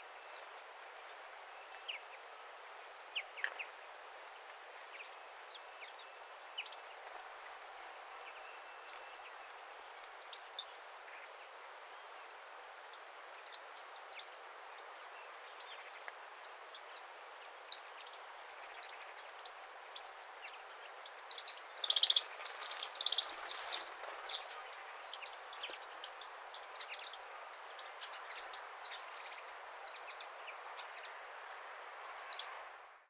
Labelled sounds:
Common Linnet (Linaria cannabina)
- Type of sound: song